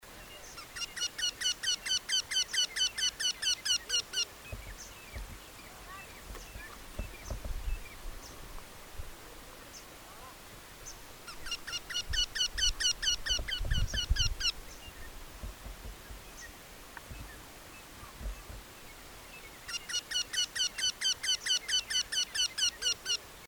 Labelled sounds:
Eurasian Wryneck (Jynx torquilla)
- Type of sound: song
- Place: PM India sh 110 amreli, India
- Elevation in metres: 1
- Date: 2012-01-27